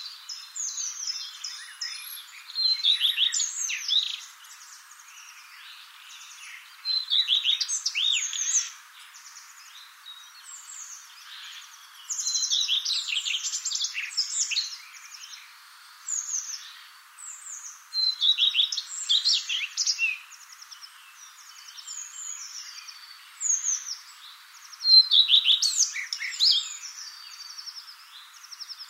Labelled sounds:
Common Redstart (Phoenicurus phoenicurus)
- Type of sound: song